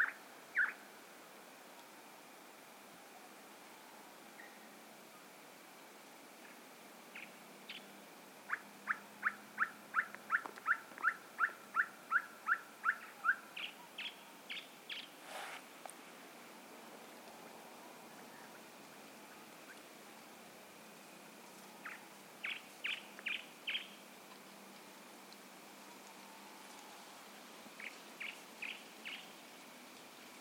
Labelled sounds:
Ferruginous Pygmy Owl (Glaucidium brasilianum)